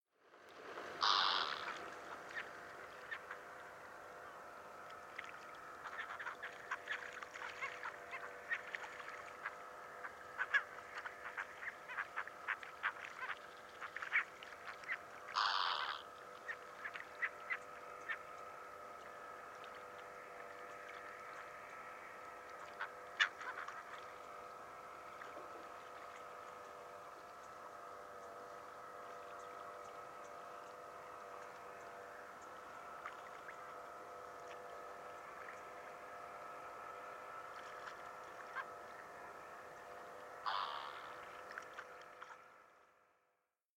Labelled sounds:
Slender-billed Gull (Chroicocephalus genei)
- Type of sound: call
- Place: El Baix Ebre (near L'Ampolla), Tarragona, Catalunya, Spain
- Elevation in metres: 0
- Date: 2020-01-11 09:00
- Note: Calls from a feeding group